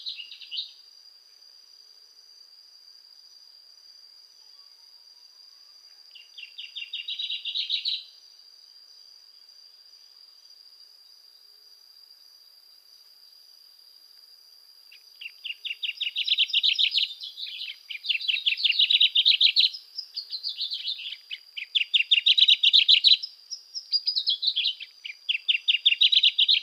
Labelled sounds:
Two-banded Warbler (Myiothlypis bivittata)